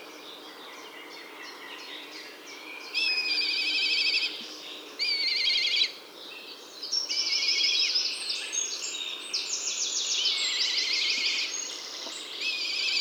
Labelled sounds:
Black Kite (Milvus migrans)
- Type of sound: call